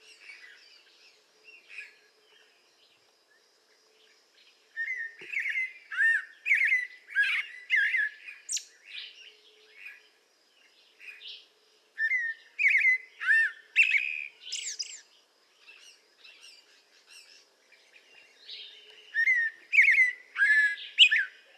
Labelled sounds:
Rufous-backed Thrush (Turdus rufopalliatus)
- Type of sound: song